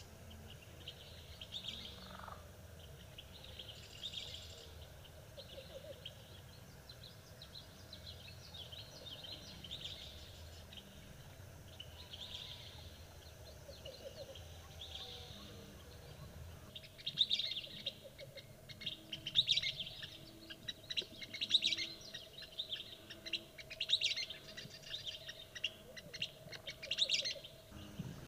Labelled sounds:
Least Bittern (Ixobrychus exilis)
- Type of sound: song